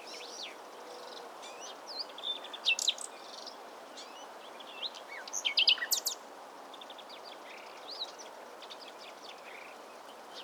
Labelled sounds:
Common Nightingale (Luscinia megarhynchos)
- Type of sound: song